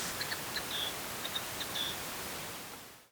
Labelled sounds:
Red-legged Partridge (Alectoris rufa)
- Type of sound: song
- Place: Tanoeiro, Castro Marim, Faro, Portugal
- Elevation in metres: 80
- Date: 2019-12-30 16:45